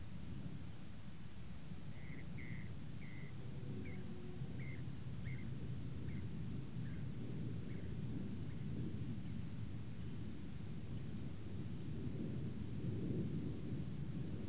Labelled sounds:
Eurasian Dotterel (Charadrius morinellus)
- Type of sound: call, flight call
- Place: Mont Ventoux - Col des Tempêtes, France
- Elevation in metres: 1800
- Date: 2023-10-05 06:59
- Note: 1 ind calling